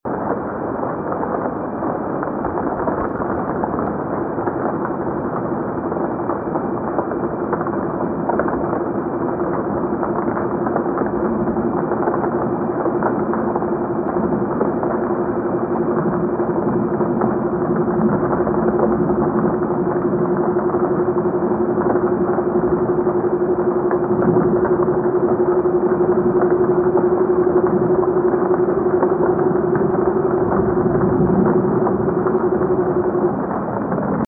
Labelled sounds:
White-fronted Scops Owl (Otus sagittatus)
- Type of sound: song
- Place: Johor (near Mersing), Johor, Malaysia
- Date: 2019-07-13 21:52
- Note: Very low frequency call, gets louder towards the end